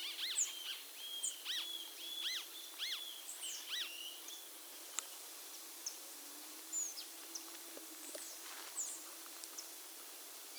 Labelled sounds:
Three-toed Jacamar (Jacamaralcyon tridactyla)
- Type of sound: song